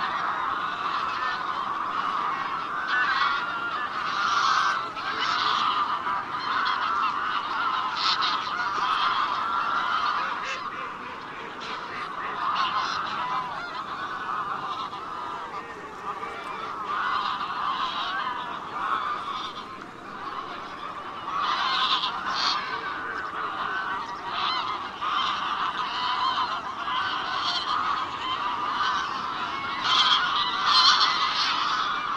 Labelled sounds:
Greylag Goose (Anser anser)
- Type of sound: call